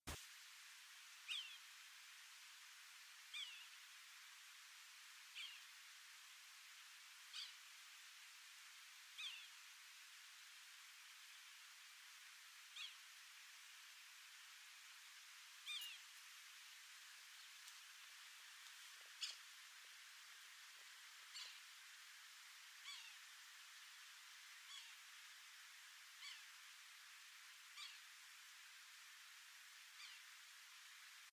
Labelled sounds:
Red-breasted Sapsucker (Sphyrapicus ruber)
- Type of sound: call
- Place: Madera Canyon--Whitehouse Picnic Area, Pima County, Arizona, United States
- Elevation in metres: 1400
- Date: 2015-01-10 12:00
- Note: Recorded with iPhone5s video, converted MOV file to MP3 file, filter out everything (12dB) below 1000Hz. The bird was observed and photographed after recording made